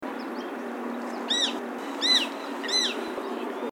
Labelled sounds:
Shikra (Accipiter badius)
- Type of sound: flight call
- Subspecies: poliopsis
- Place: Sultanpur Bird Sanctuary, India
- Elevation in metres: 220
- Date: 2013-01-20 07:30